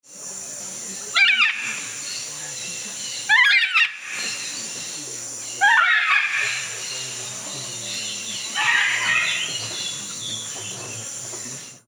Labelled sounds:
Red-and-green Macaw (Ara chloropterus)
- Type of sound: flight call
- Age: adult
- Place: Blanquillo Area, Madre de Dios, Peru
- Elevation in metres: 280
- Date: 2019-10-02 07:39